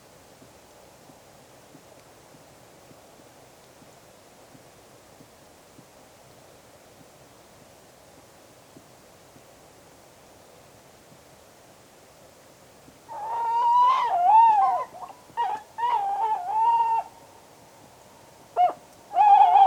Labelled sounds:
Tawny Owl (Strix aluco)
- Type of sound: song